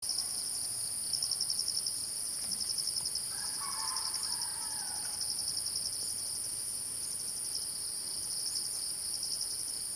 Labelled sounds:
Red Junglefowl (Gallus gallus)
- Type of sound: song
- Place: Puerto Galera, Oriental Mindoro, MIMAROPA, Philippines
- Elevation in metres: 340
- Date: 2016-10-11 05:00